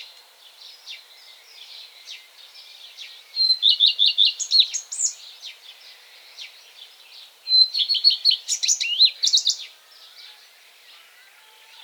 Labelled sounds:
Common Redstart (Phoenicurus phoenicurus)
- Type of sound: song